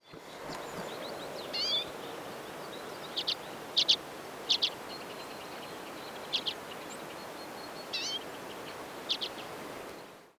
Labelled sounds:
Common Redpoll (Acanthis flammea)
- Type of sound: flight call
- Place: Kallaste, Tartu maakond, Estonia
- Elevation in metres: 40
- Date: 2023-10-29 08:00